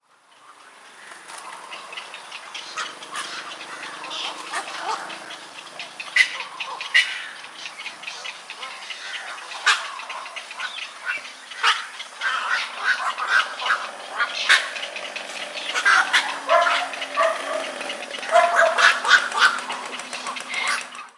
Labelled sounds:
Black-crowned Night Heron (Nycticorax nycticorax)
- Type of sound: begging call, call
- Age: adult, nestling
- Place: Sabak Bernam (near Sekinchan), Selangor, Malaysia
- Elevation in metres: 10
- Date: 2018-12-26 13:00